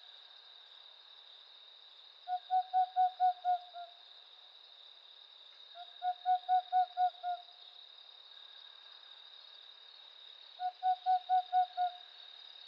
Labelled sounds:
Whiskered Screech Owl (Megascops trichopsis)
- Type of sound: song